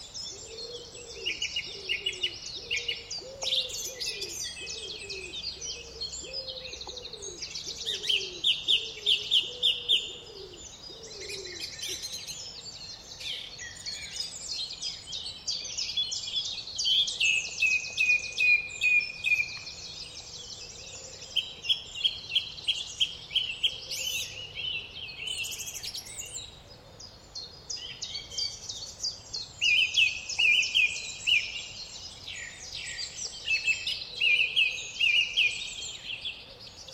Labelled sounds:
Song Thrush (Turdus philomelos)
- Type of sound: song